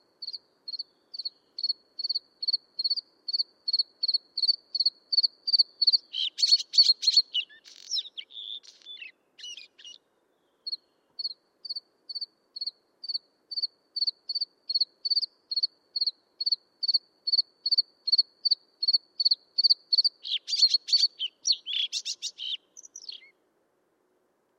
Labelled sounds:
Bluethroat (Luscinia svecica)
- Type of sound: song